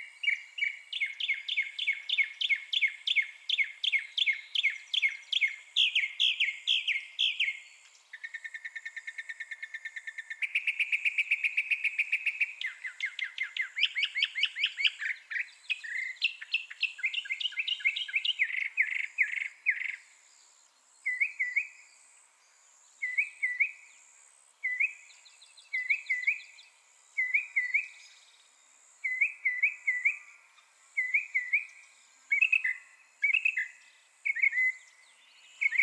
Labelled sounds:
Northern Mockingbird (Mimus polyglottos)
- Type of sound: song